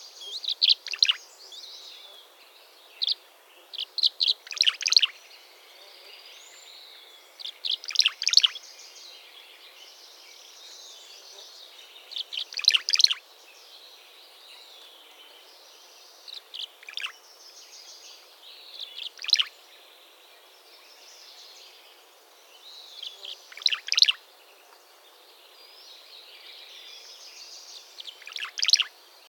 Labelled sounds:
Tree Swallow (Tachycineta bicolor)
- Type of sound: call